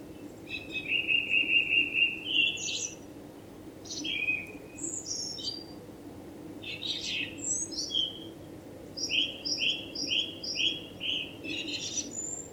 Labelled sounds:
Song Thrush (Turdus philomelos)
- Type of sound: song